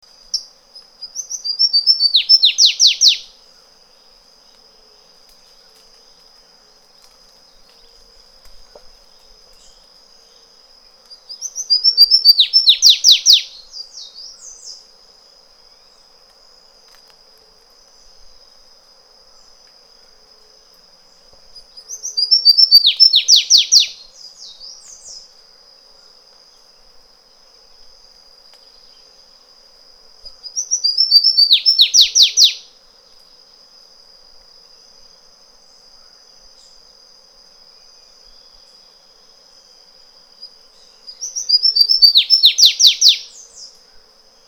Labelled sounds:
Flavescent Warbler (Myiothlypis flaveola)
- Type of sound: song
- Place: Barra Bonita, São Paulo, Brazil
- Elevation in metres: 500
- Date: 2016-12-13 06:00